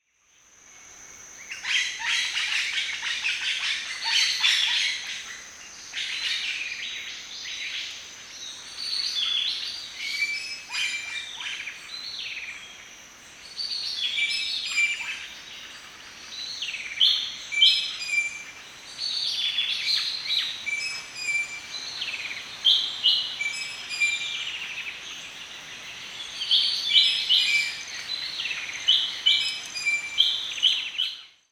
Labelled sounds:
Crimson Rosella (Platycercus elegans)
- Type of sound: call, song
- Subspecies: nigrescens
- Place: Evelyn, Tablelands Regional, Queensland, Australia
- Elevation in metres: 1200
- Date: 2017-01-23 10:00
- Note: Calls followed by bell-like whistles